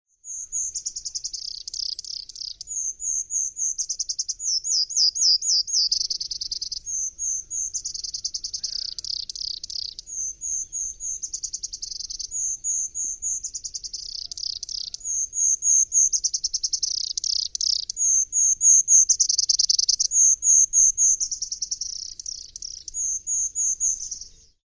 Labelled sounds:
Stripe-throated Jery (Neomixis striatigula)
- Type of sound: song
- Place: Ifaty spiny forest, Toliara, Madagascar
- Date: 2012-10-17 07:00